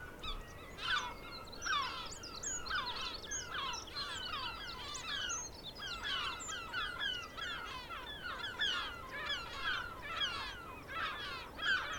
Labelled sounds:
European Herring Gull (Larus argentatus)